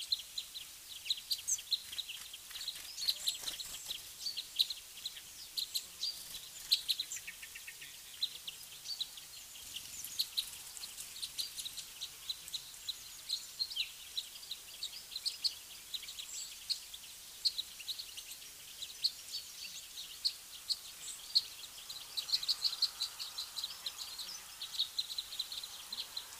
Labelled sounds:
Red Crossbill (Loxia curvirostra)